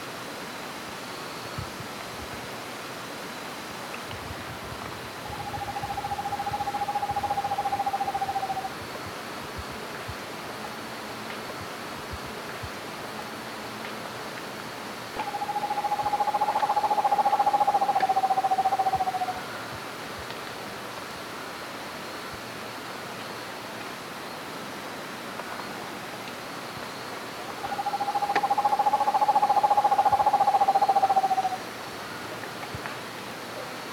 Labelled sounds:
Foothill Screech Owl (Megascops roraimae)
- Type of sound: song